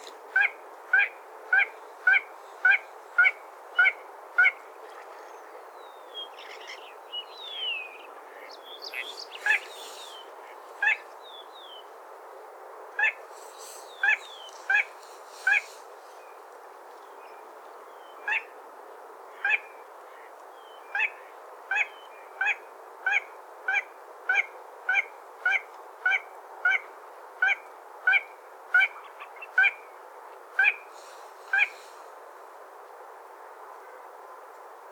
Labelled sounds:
Little Crake (Zapornia parva)
- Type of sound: song
- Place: Moorlinse Buch, Berlin., Germany
- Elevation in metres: 50
- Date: 2011-04-11 22:00
- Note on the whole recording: Song of a male